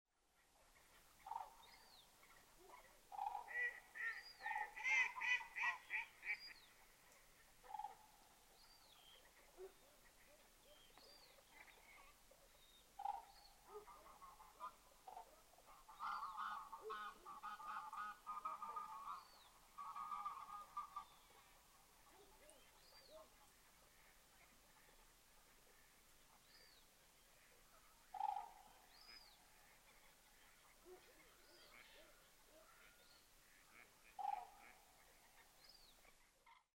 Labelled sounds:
Common Crane (Grus grus)
- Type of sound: call
- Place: Akcja Siemianowka Bird Ringing Station (near Siemianowka), Podlaskie Voivodeship, Poland
- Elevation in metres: 150
- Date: 2020-10-04 22:30